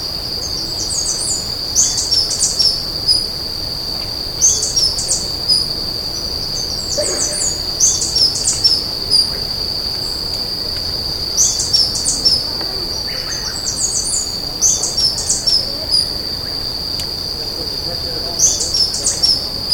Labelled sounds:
Golden-tailed Sapphire (Chrysuronia oenone)